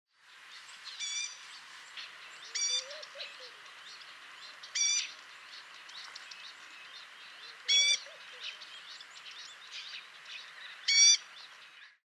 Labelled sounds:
Grey-backed Camaroptera (Camaroptera brevicaudata)
- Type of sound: call
- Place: Jemma Valley, Ethiopia
- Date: 2015-12-01 17:00